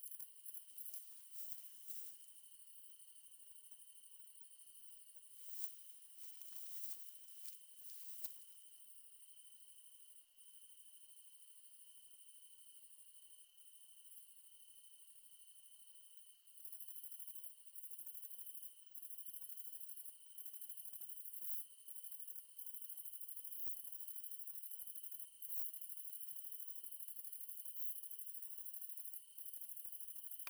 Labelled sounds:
Alpine Saddle-backed Bush-cricket (Ephippiger terrestris)
- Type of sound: calling song